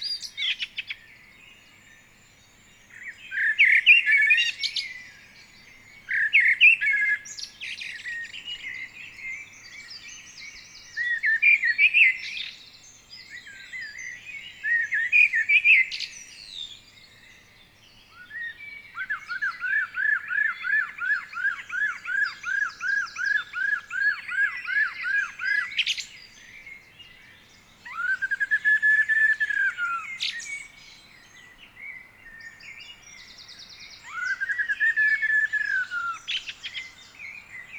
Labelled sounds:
Common Blackbird (Turdus merula)